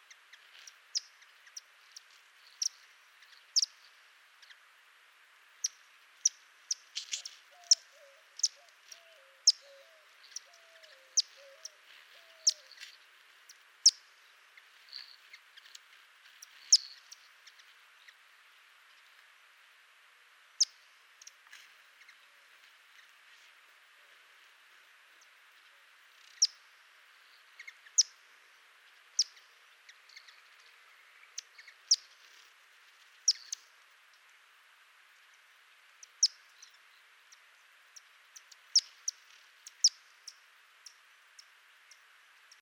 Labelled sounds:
Rivoli's Hummingbird (Eugenes fulgens)
- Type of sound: call